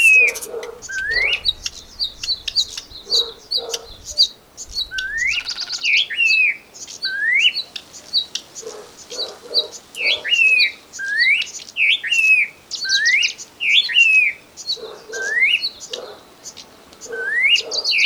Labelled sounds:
Plain Laughingthrush (Pterorhinus davidi)
- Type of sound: song